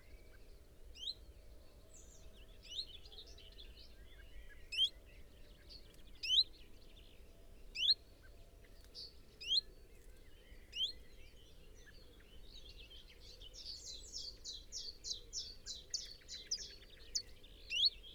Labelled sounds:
Common Chiffchaff (Phylloscopus collybita)
- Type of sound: call, song
- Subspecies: collybita
- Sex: female, male
- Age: adult
- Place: Ryedale District (near Helperthorpe), North Yorkshire, England, United Kingdom
- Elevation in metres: 80
- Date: 2022-06-02 06:19
- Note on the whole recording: Chiffchaff song ... call ... not edited ... background noise ... female at nest